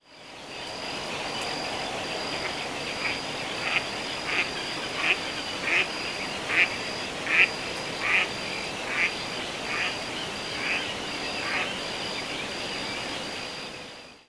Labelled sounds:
Mallard (Anas platyrhynchos)
- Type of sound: nocturnal flight call
- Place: Marjal dels Moros (Sagunt), Valencia, Comunidad Valenciana, Spain
- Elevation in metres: 0
- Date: 2020-06-18 05:48